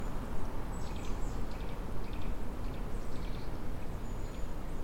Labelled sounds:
Eurasian Nuthatch (Sitta europaea)
- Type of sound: call
- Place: Great Britain (near West Ayton), North Yorkshire, England, United Kingdom
- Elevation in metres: 70
- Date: 2023-01-13 10:30